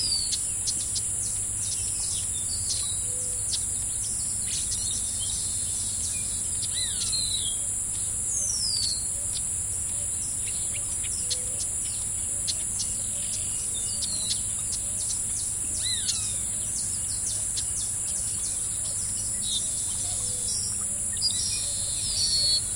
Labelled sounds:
Yellow-hooded Blackbird (Chrysomus icterocephalus)